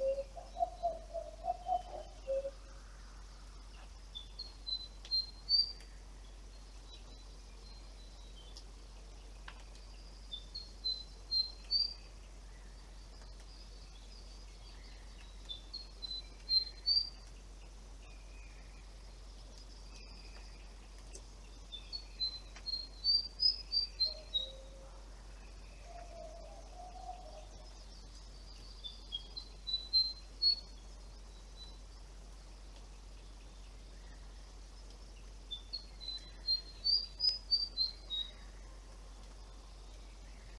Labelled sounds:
White-throated Fantail (Rhipidura albicollis)
- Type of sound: song